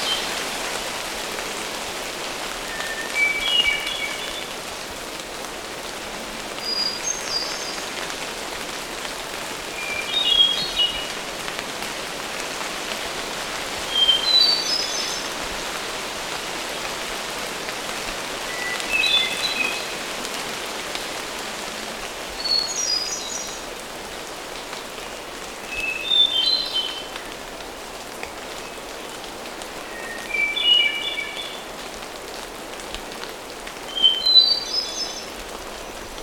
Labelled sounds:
Hermit Thrush (Catharus guttatus)
- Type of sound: song